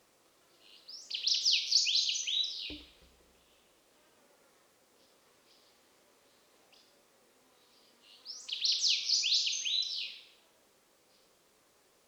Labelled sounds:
House Bunting (Emberiza sahari)
- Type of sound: song
- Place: Province de Boulemane, Fès-Meknès, Morocco
- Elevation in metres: 1200
- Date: 2019-05-12 10:00